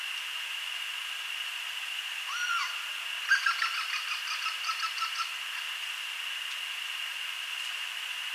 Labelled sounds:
Great Spotted Cuckoo (Clamator glandarius)
- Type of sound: nocturnal flight call
- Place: Montpellier, Hérault, Occitanie, France
- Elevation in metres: 40
- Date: 2023-05-05 03:29